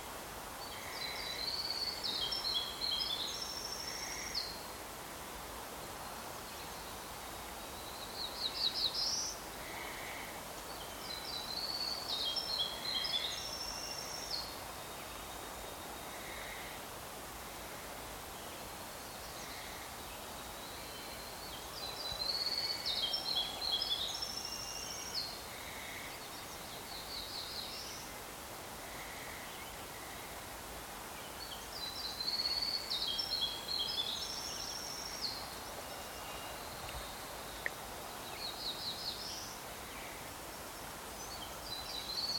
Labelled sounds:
Black-throated Blue Warbler (Setophaga caerulescens)
- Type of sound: song